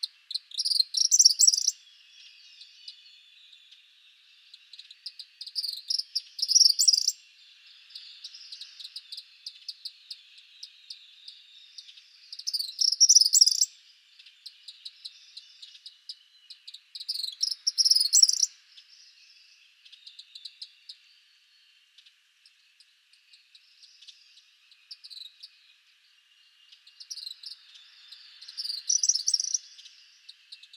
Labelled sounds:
Tropical Kingbird (Tyrannus melancholicus)
- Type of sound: dawn song